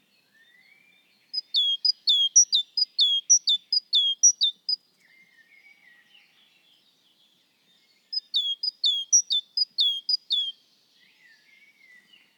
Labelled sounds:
Great Tit (Parus major)
- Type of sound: song
- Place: Vreta udd, Uppsala, Sweden
- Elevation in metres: 10
- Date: 2017-06-06 03:41